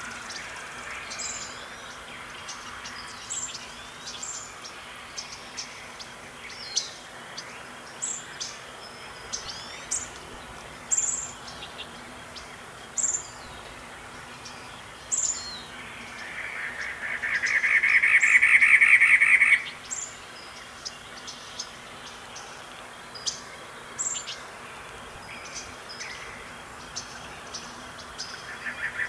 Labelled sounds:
Cactus Wren (Campylorhynchus brunneicapillus)
- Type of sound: song